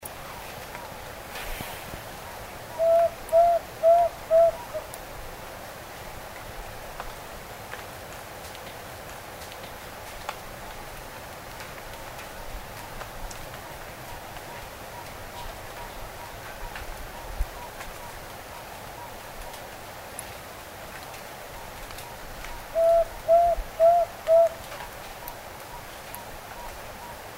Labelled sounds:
Bare-shanked Screech Owl (Megascops clarkii)
- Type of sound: song
- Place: Provincia de Cartago, Costa Rica
- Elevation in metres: 2700
- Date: 2017-02-04 22:10